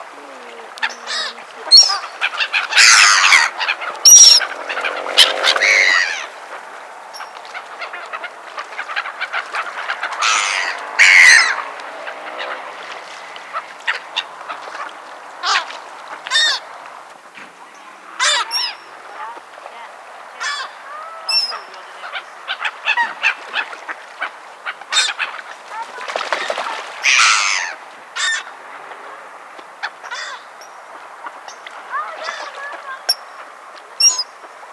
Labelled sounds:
Ring-billed Gull (Larus delawarensis)
- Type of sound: alarm call, call, flight call
- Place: Aytré, Charente-Maritime, Nouvelle-Aquitaine, France
- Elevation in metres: 0
- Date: 2017-12-16 17:00